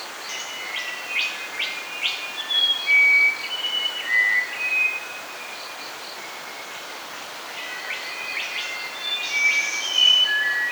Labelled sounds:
Melodious Babbler (Malacopteron palawanense)
- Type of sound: call, duet, song
- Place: Iwahig, Palawan, Philippines
- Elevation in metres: 20
- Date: 1985-03-31 08:45
- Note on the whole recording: A few in lower storey of dry, tall secondary forest